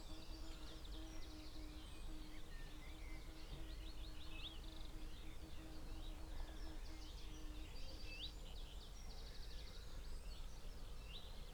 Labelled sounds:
Willow Warbler (Phylloscopus trochilus)